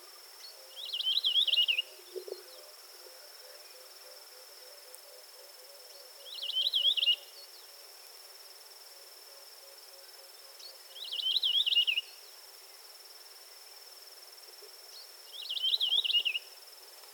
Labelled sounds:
Ashy Cisticola (Cisticola cinereolus)
- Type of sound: song
- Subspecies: schillingsi
- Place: Meru National Park, Meru County, Kenya
- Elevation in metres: 650
- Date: 2024-03-06 08:20